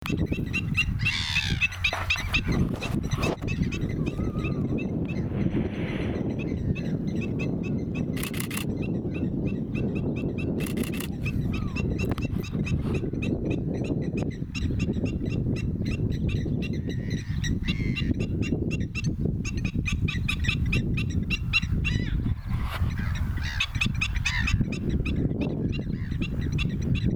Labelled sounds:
Black-winged Stilt (Himantopus himantopus)
- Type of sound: call
- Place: Dam on Church str intersection, Kringpad rd, Bloemfontein, Free State, South Africa
- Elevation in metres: 1400
- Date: 2022-09-22 09:30